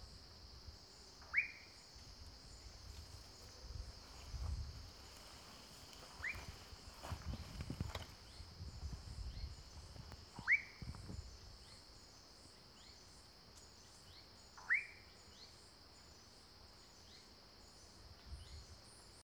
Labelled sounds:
Whiskered Wren (Pheugopedius mystacalis)
- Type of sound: call